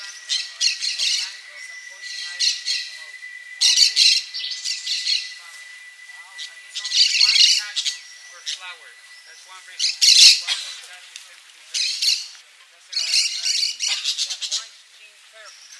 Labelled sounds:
Orange-chinned Parakeet (Brotogeris jugularis)
- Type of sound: call
- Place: Isla Coiba, Panama
- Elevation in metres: 0